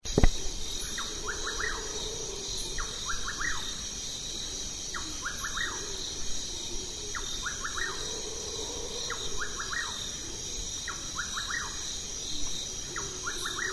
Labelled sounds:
Rufous Nightjar (Antrostomus rufus)
- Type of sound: song
- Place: San Onofre, Sucre, Colombia
- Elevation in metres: 60
- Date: 2017-02-22 05:30